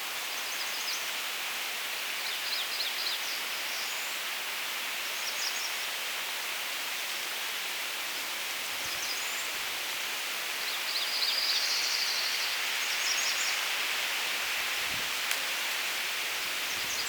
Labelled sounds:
Orange-crowned Warbler (Leiothlypis celata)
- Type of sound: song